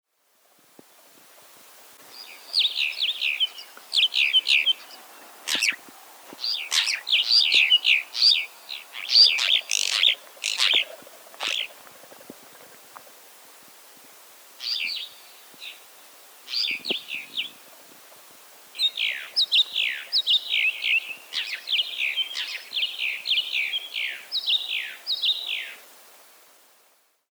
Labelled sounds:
Mountain Wheatear (Myrmecocichla monticola)
- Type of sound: call, song
- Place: Clanwilliam, Cederberg, Western Cape, South Africa
- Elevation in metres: 800
- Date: 2017-07-01 06:30
- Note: A male in a rocky kloof (gorge) just after sunrise. Sining from prominent boulders, or in flight overhead. A composite track with various cuts from the same bird